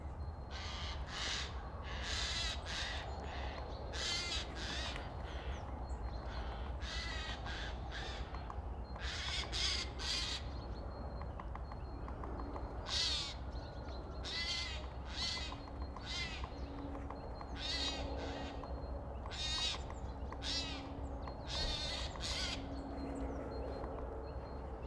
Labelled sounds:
Eurasian Jay (Garrulus glandarius)
- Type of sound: call
- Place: Mykolaiv, Mykolaivs'kyi district, L'vivs'ka oblast, Ukraine
- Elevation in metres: 280
- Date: 2023-02-15 11:30